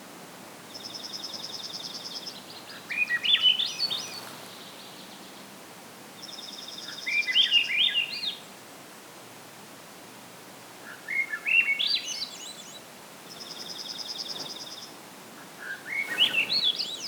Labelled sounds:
Swainson's Thrush (Catharus ustulatus)
- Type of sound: song
- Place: Division No. 1, Subd. U (near Tors Cove), Division No. 1, Newfoundland and Labrador, Canada
- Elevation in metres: 70
- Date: 2018-06-12 08:00
- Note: I believe this is a recording of a Swainson's Thrush. But I also obtained a photo (poor quality - heavy backlighting) and the feedback, basely solely on the photo, said the bird was a Gray-cheeked Thrush. Am I wrong regarding the recording? Could this song be from a Gray-cheeked Thrush?